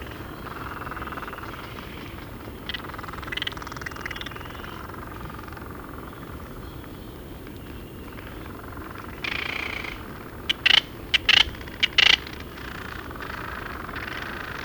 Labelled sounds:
Black Noddy (Anous minutus)
- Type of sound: call
- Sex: female, male
- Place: Sand Island, Midway Atoll, United States
- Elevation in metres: 10
- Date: 1997-12-25
- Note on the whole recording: Black noddy soundscape ... unfiltered ... parabolic